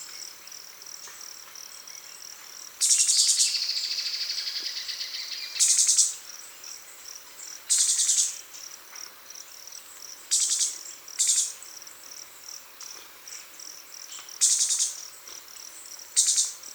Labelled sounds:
Star-throated Antwren (Rhopias gularis)
- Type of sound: call